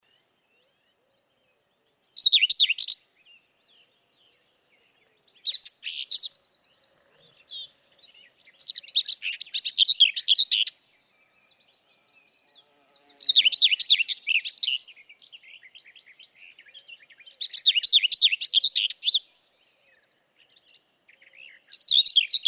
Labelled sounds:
Common Whitethroat (Curruca communis)
- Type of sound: song
- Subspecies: communis
- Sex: male
- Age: adult
- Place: Stonyhurst, Longridge Fell, Lancashire, England, United Kingdom
- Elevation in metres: 240
- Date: 2020-06-18 06:00